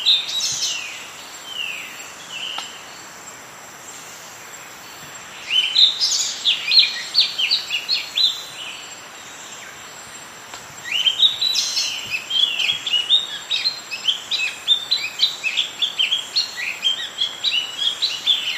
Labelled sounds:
Green-backed Flycatcher (Ficedula elisae)
- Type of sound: song